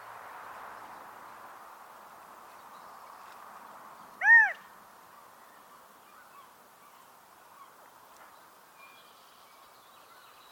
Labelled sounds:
California Quail (Callipepla californica)